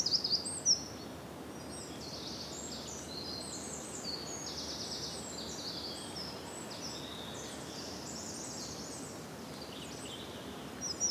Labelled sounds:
Eurasian Wren (Troglodytes troglodytes)
- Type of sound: song